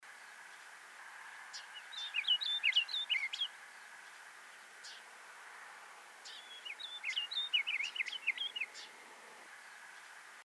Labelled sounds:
White-crowned Wheatear (Oenanthe leucopyga)
- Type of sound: song
- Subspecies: leucopyga
- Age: adult
- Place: Erfoud, Errachidia Province, Drâa-Tafilalet, Morocco
- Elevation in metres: 800
- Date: 2022-12-10 11:01